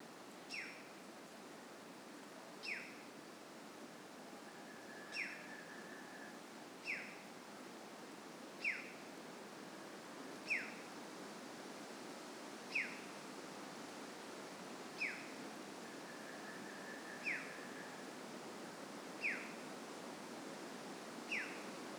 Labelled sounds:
Black-backed Puffback (Dryoscopus cubla)
- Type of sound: call
- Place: Wumingu (near Wundanyi), Wundanyi, Taita-Taveta County, Kenya
- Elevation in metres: 1800
- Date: 2023-08-19 10:30